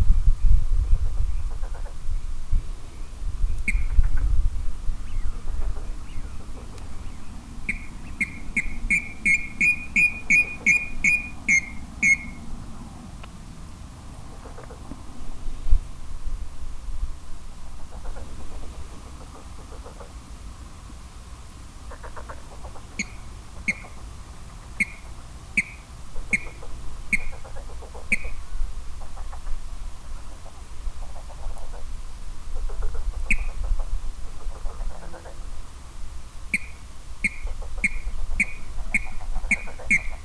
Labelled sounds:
Brown-cheeked Rail (Rallus indicus)
- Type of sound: song